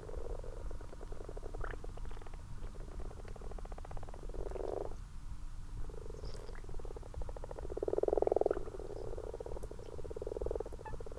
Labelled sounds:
Common Frog (Rana temporaria)
- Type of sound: advertisement call